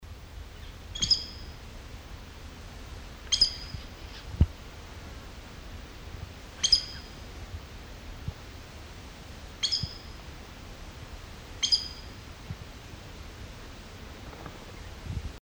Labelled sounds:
Collared Aracari (Pteroglossus torquatus)
- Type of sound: call
- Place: Rio Bravo Research Area, Orange Walk Dist., Belize
- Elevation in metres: 100
- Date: 1994-02-16
- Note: Natural from single bird